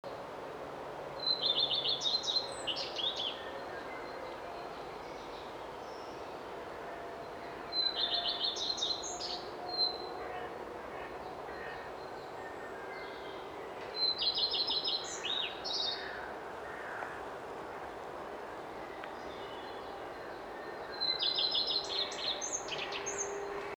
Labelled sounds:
Common Redstart (Phoenicurus phoenicurus)
- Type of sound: song
- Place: Warszawa, Wyścigi, Poland
- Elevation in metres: 100
- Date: 2012-05-25 03:45